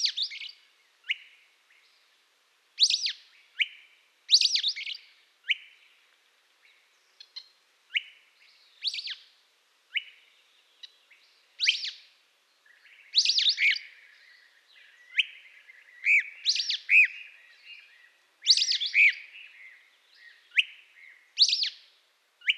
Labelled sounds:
Sulphur-bellied Flycatcher (Myiodynastes luteiventris)